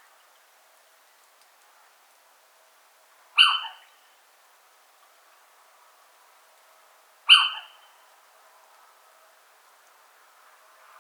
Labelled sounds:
Little Owl (Athene noctua)
- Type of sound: song